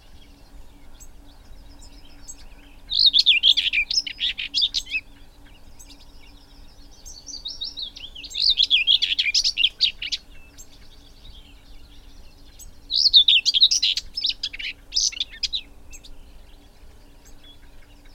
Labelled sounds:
Common Whitethroat (Curruca communis)